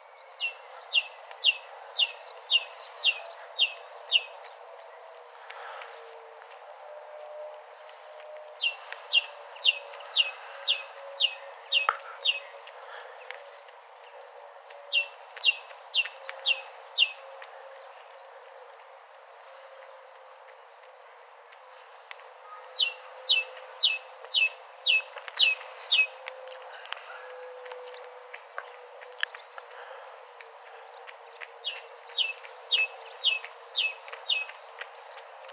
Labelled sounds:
Great Tit (Parus major)
- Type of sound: song